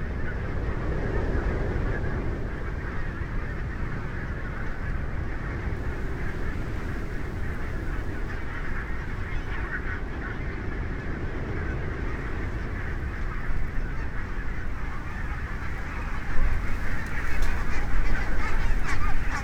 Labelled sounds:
Barnacle Goose (Branta leucopsis)